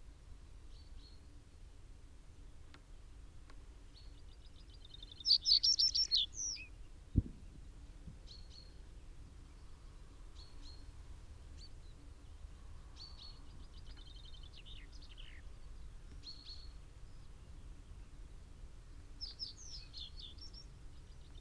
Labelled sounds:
Common Reed Bunting (Emberiza schoeniclus)
- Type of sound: song